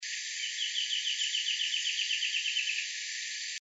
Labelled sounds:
Moustached Antwren (Myrmotherula ignota)
- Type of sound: song
- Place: Parte Alta Vd Alto Caldas - Morelia, Caquetá, Colombia
- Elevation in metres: 650
- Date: 2021-07-24 10:30